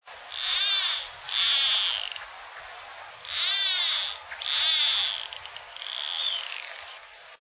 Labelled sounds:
White-tipped Plantcutter (Phytotoma rutila)
- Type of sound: song
- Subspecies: angustirostris
- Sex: male
- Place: Angosto del Perchel, north of Abra Pampa, Jujuy, Argentina
- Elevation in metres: 3500
- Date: 2005-01-28 09:00
- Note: Songs of one male in low thorny scrub